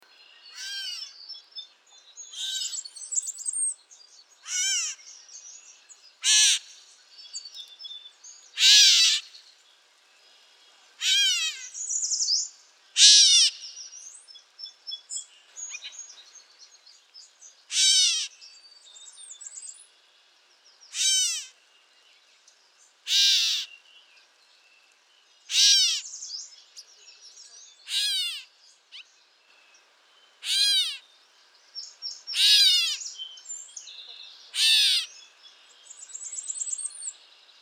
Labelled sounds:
Grey Catbird (Dumetella carolinensis)
- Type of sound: call
- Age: adult
- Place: Tawas Point State Park (near East Tawas), Iosco County, Michigan, United States
- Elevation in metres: 180
- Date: 2023-05-18 07:45
- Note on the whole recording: interval shortened at 0:52